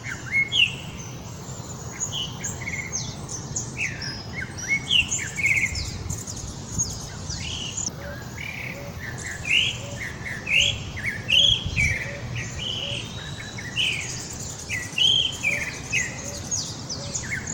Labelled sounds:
Tropical Mockingbird (Mimus gilvus)
- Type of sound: song